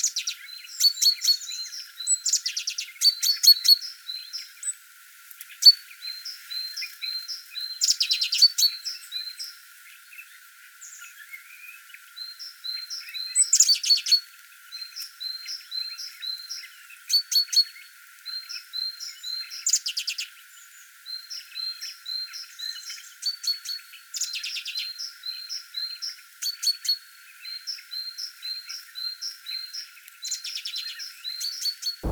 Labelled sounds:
Great Tit (Parus major)